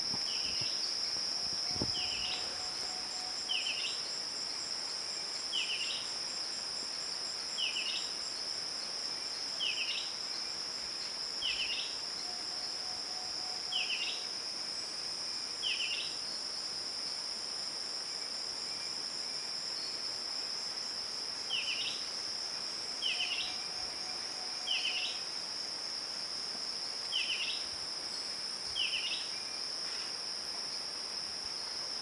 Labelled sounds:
Guianan Tyrannulet (Zimmerius acer)
- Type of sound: call
- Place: Sistemas de Trilhas do PPBio, Parque Nacional do Viruá, Caracaraí, Roraima, Brazil
- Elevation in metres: 80
- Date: 2018-03-14 07:30